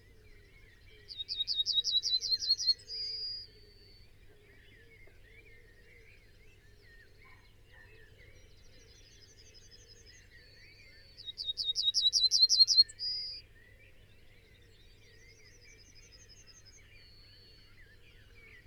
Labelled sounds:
Yellowhammer (Emberiza citrinella)
- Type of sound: song